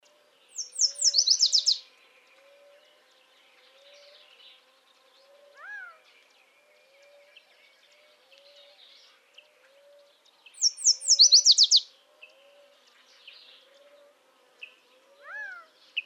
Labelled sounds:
American Yellow Warbler (Setophaga aestiva)
- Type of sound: song
- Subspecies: sonorana
- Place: San Bernardino National Wildlife Refuge, Cochise County, Arizona, United States
- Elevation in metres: 1100
- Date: 2015-05-25 07:15
- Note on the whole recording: singing from a hackberry in a large mesquite bosque; Individual No 1 recorded on this date